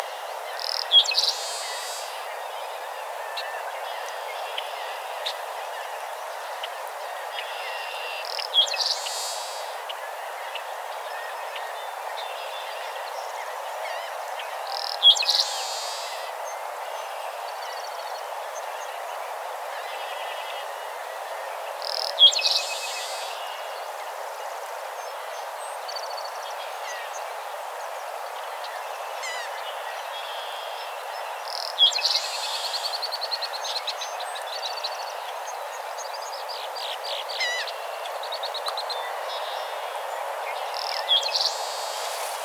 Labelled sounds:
Seaside Sparrow (Ammospiza maritima)
- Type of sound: song
- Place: Conaskonk Point (near Union Beach), Monmouth County, New Jersey, United States
- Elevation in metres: 0
- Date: 2021-06-04 08:00